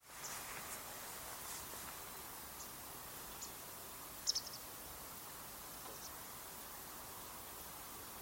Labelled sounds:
White Wagtail (Motacilla alba)
- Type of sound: flight call
- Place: Colina do Sagrado Coração de Jesus, São Vicente (near Braga), Braga, Braga, Portugal
- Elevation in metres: 240
- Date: 2021-11-11 10:25